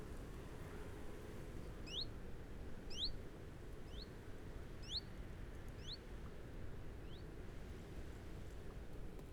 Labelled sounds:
Common Chiffchaff (Phylloscopus collybita)
- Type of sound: call
- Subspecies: collybita
- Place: Ryedale District (near Helperthorpe), North Yorkshire, England, United Kingdom
- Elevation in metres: 80
- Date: 2022-04-23 08:29